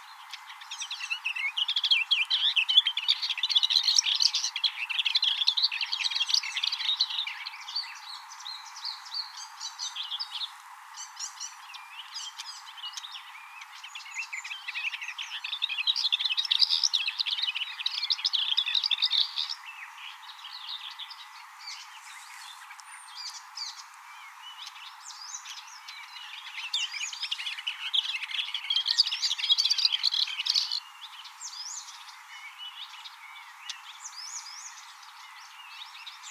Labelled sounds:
Booted Warbler (Iduna caligata)
- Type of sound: song